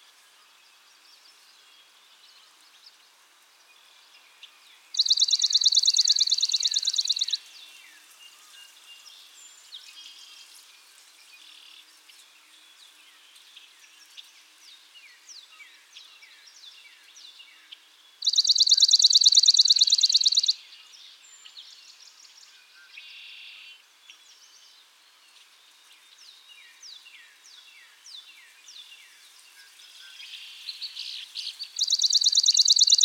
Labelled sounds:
Swamp Sparrow (Melospiza georgiana)
- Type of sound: song